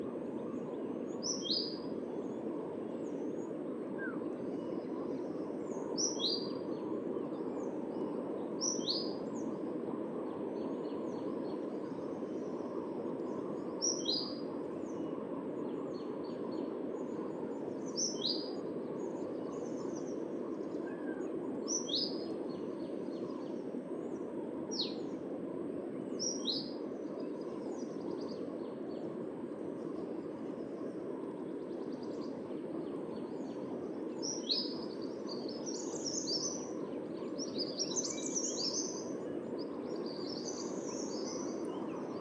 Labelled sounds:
Indian Robin (Copsychus fulicatus)
- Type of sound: call
- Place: Keezhanthoor, Idukki, Kerala, India
- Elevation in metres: 600
- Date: 2022-07-23 17:00